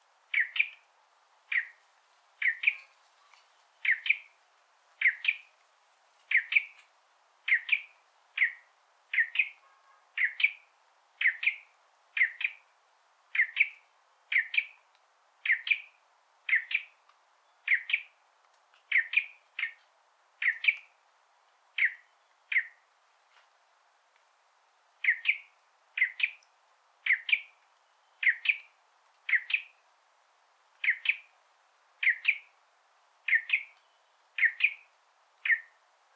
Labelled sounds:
Plain-tailed Wren (Pheugopedius euophrys)
- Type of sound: call
- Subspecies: longipes
- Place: Baeza, Quijos, Napo, Ecuador
- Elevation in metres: 2500
- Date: 2016-02-01 11:30